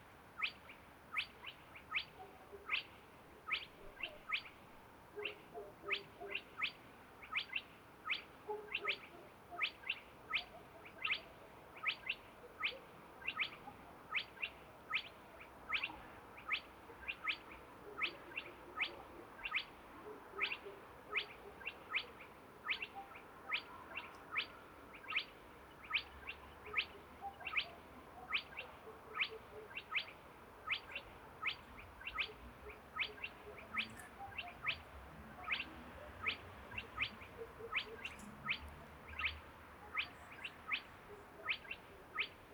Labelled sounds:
Spotted Crake (Porzana porzana)
- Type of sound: song